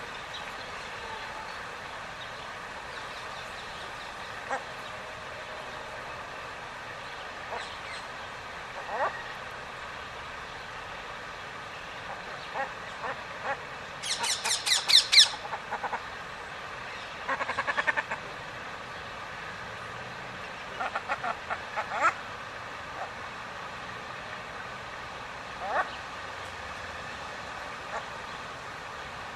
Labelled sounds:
Common Shelduck (Tadorna tadorna)
- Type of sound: call